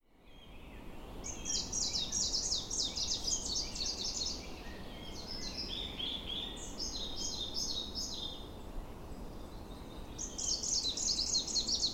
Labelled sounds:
Greenish Warbler (Phylloscopus trochiloides)
- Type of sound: song
- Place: Mustavuori, Helsinki, Uusimaa, Finland
- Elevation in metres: 10
- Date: 2019-05-28 11:30